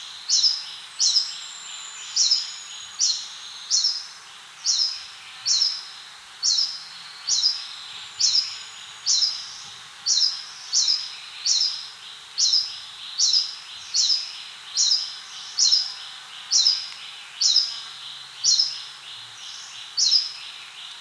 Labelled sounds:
Hume's Leaf Warbler (Phylloscopus humei)
- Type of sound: call